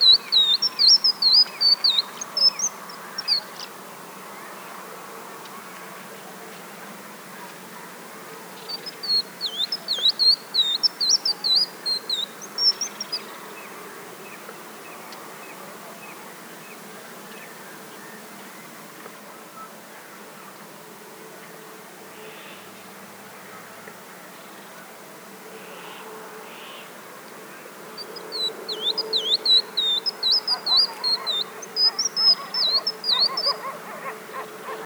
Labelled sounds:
Indian Spotted Creeper (Salpornis spilonota)
- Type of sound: song